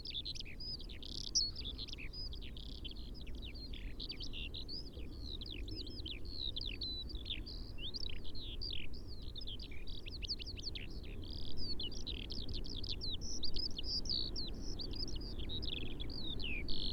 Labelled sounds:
Eurasian Skylark (Alauda arvensis)
- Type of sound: song
- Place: Ryedale District (near West Heslerton), North Yorkshire, England, United Kingdom
- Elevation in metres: 170
- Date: 2017-03-22 07:11